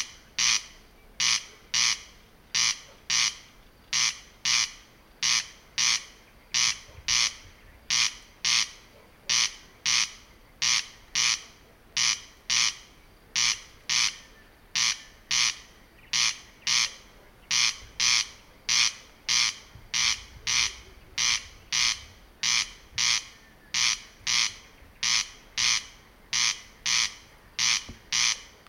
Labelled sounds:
Corn Crake (Crex crex)
- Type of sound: song